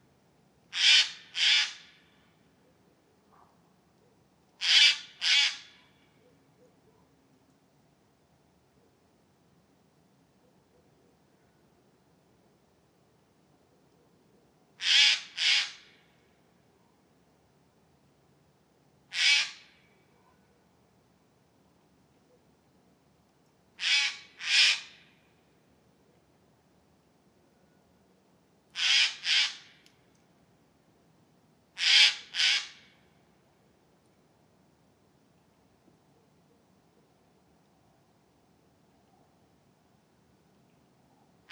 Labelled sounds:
Eurasian Jay (Garrulus glandarius)
- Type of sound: call